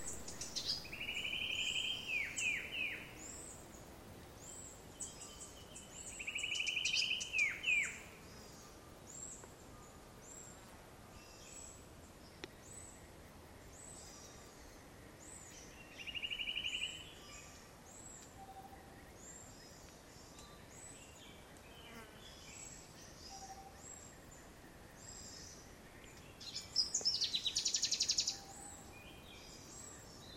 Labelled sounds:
Grey-capped Warbler (Eminia lepida)
- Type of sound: call, song
- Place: Thigiri Forest, Nairobi, Kenya
- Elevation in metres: 1700
- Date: 2013-01-06 12:30
- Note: Juvenile Black-backed Puffback call in background - soliciting for food from parents